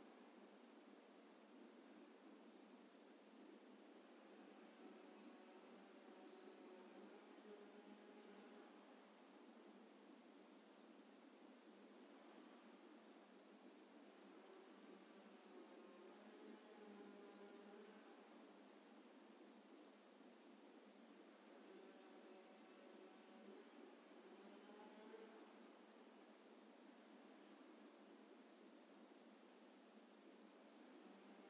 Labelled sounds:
Goldcrest (Regulus regulus)
- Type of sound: call